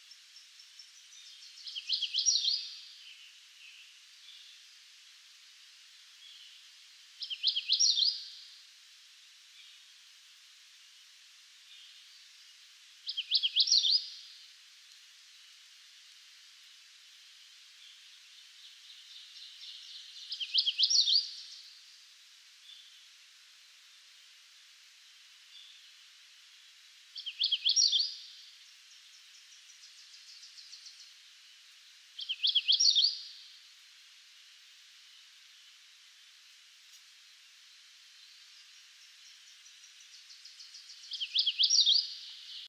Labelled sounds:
Magnolia Warbler (Setophaga magnolia)
- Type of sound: song